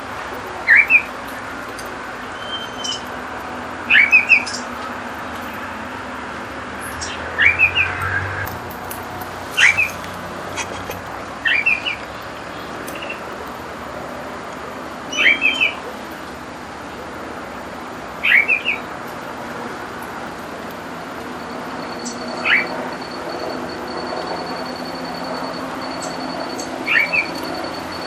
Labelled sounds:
Plain Antvireo (Dysithamnus mentalis)
- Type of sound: song
- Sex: male
- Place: Setor Samambaia, mata seca, perto da UFG-Agronomia, Goiânia-Goiás, Brazil
- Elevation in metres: 750
- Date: 2019-06-10 8:43